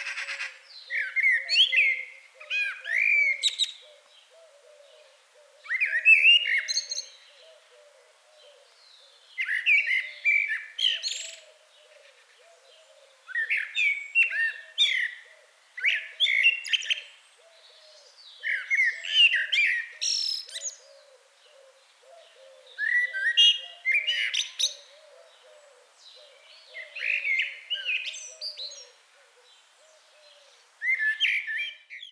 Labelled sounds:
Common Blackbird (Turdus merula)
- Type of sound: song